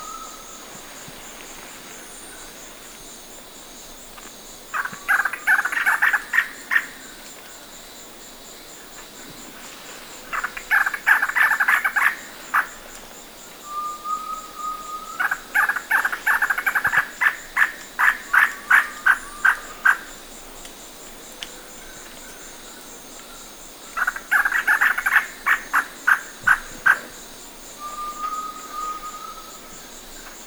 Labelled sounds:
Bananal Antbird (Cercomacra ferdinandi)
- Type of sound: song